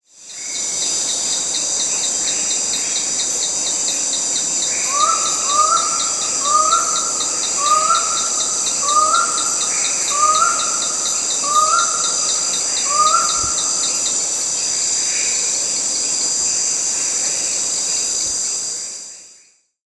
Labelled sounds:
Slaty-backed Forest Falcon (Micrastur mirandollei)
- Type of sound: song
- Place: Roura, Beauséjour, French Guiana
- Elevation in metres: 110
- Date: 2021-04-25 19:00